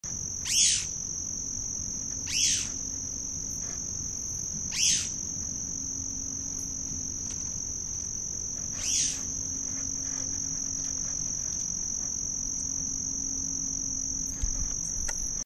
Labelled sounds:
Large-tailed Antshrike (Mackenziaena leachii)
- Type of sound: call
- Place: Fazenda Irani, Irani - SC, Brazil
- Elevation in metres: 980
- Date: 2009-03-08 07:00